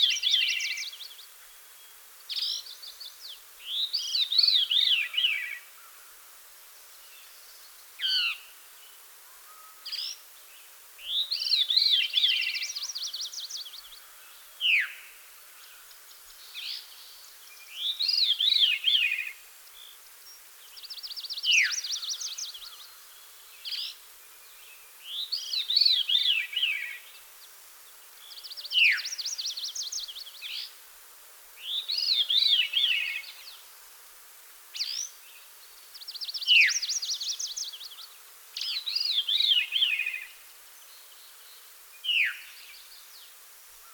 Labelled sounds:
Veery (Catharus fuscescens)